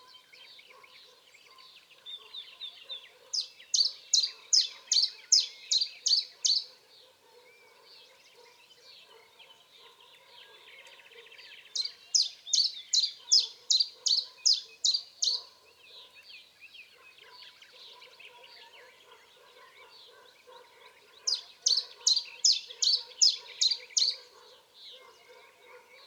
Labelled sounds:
Common Chiffchaff (Phylloscopus collybita)
- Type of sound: song